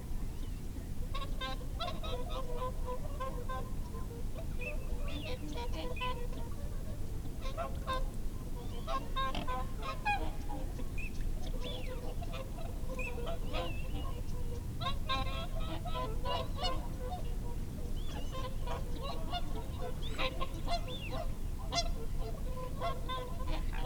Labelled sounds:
Whooper Swan (Cygnus cygnus)